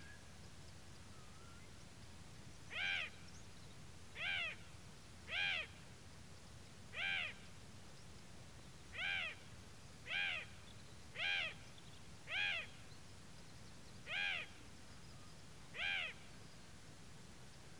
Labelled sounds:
Northern Raven (Corvus corax)
- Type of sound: call